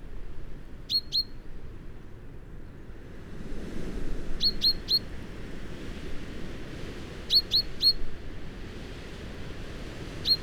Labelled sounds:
Common Chaffinch (Fringilla coelebs)